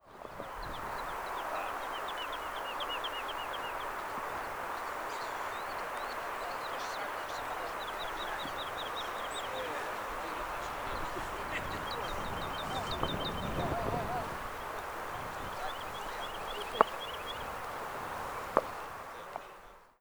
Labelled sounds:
Woodlark (Lullula arborea)
- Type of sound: song
- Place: Latostenmaa, Hyvinkää, Uusimaa, Finland
- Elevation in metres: 100
- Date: 2018-04-21 12:14